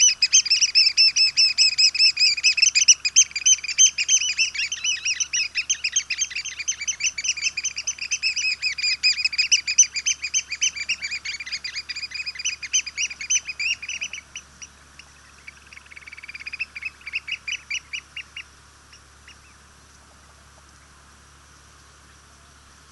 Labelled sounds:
Eurasian Oystercatcher (Haematopus ostralegus)
- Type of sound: flight call